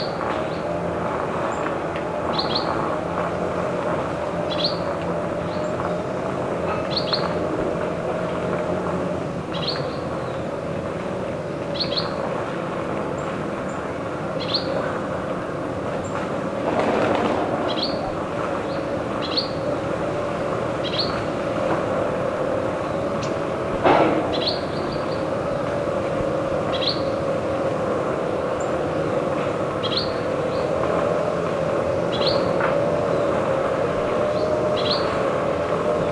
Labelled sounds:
Yellow-throated Euphonia (Euphonia hirundinacea)
- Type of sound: call